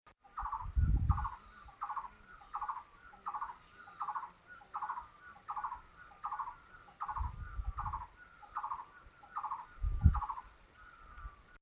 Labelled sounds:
Blue-throated Barbet (Psilopogon asiaticus)
- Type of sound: song
- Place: Bir, Kangra, Himachal Pradesh, India
- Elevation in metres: 1800
- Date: 2016-04-29 17:45